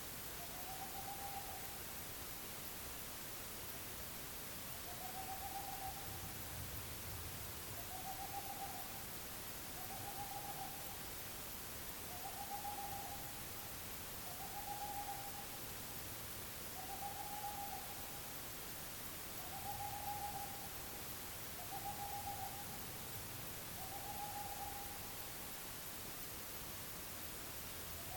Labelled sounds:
Boreal Owl (Aegolius funereus)
- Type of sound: song